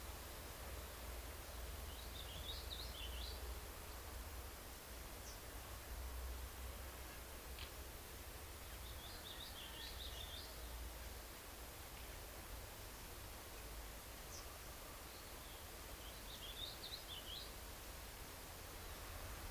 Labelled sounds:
Brown-capped Vireo (Vireo leucophrys)
- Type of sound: song
- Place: San Pedro, San Pedro de los Milagros, Antioquia, Colombia
- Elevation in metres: 2573
- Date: 2021-04-17 11:30